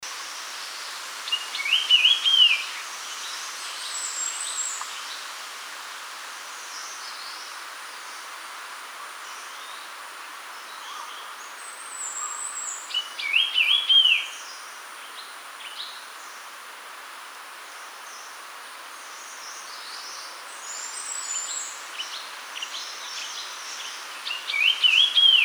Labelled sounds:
Rufous-backed Sibia (Leioptila annectens)
- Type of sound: song
- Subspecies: eximia
- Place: east of Ho Tuyen Lam Lake, Dalat Plateau, Lam Ha District, Lâm Đồng, Vietnam
- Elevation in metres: 1500
- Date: 2014-03-10 10:33
- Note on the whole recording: Same bird as XC200931 and XC175324